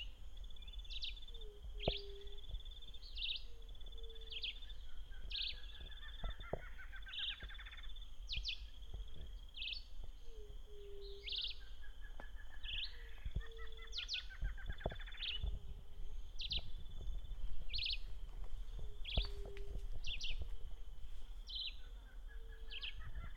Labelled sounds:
Chivi Vireo (Vireo chivi)
- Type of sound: song